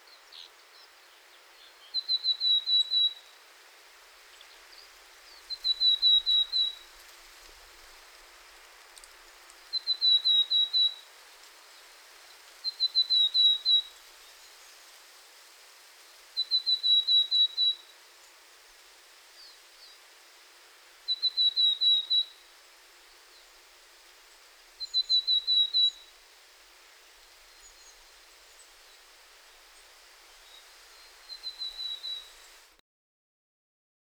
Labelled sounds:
Willow Tit (Poecile montanus)
- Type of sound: song